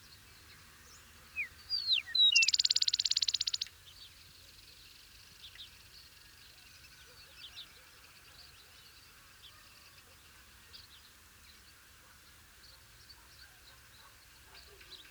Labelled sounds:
Eastern Meadowlark (Sturnella magna)
- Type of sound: call, song
- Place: San agustin Etla, Pequeña colina, Mexico
- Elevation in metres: 1700
- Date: 2021-03-15 07:30